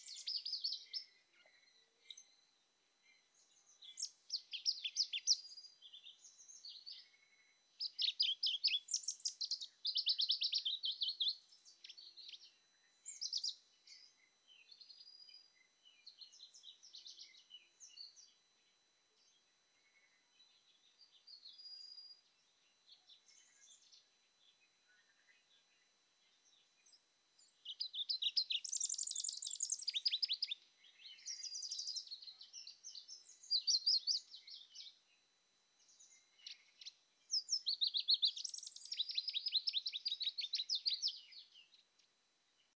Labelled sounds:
Pallas's Leaf Warbler (Phylloscopus proregulus)
- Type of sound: song